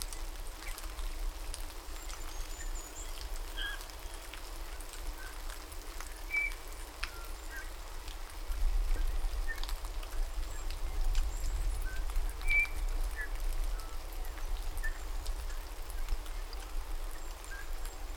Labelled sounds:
Eurasian Bullfinch (Pyrrhula pyrrhula)
- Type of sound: song